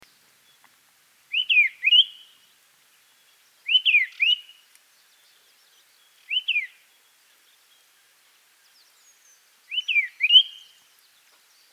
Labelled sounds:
White-browed Scrub Robin (Cercotrichas leucophrys)
- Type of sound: call
- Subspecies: brunneiceps
- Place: Road past Engikaret, Monduli, Arusha Region, Tanzania
- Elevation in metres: 1400
- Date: 2017-11-12 06:51